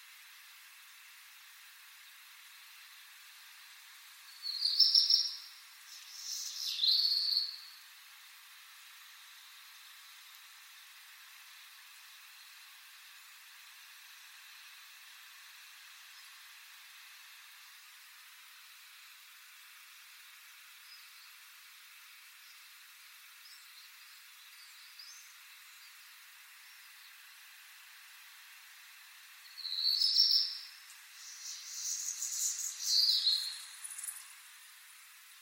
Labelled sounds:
Black Redstart (Phoenicurus ochruros)
- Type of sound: song